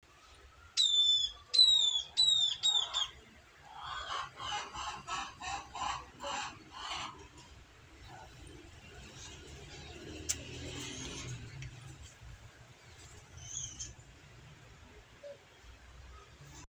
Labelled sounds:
Southern Beardless Tyrannulet (Camptostoma obsoletum)
- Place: Los Esteros (near Manta), Manta, Manabí, Ecuador
- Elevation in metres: 20
- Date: 2022-06-10 11:01